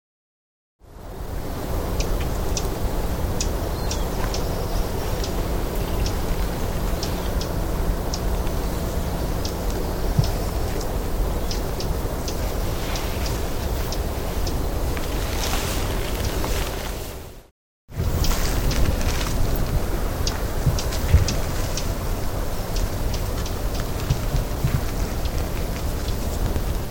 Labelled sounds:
Dusky Warbler (Phylloscopus fuscatus)
- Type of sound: call
- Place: Brannäs våtmark, Oxelösund Municipality, Södermanlands län, Sweden
- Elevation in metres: 10
- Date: 2019-11-27 09:42
- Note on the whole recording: THe bird was seen but not at the moment the recording was done. The call were the same when the bird was seen